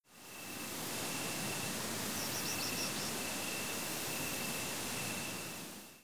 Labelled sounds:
Tree Pipit (Anthus trivialis)
- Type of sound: flight call
- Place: Cordes-sur-Ciel, Tarn, Occitanie, France
- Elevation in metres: 280
- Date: 2019-08-28 03:10
- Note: NFC - Nocturnal Flight Call. Strongly amplified